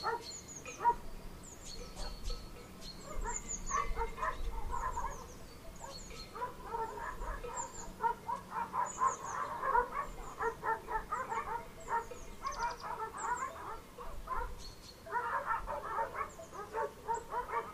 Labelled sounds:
Eurasian Blue Tit (Cyanistes caeruleus)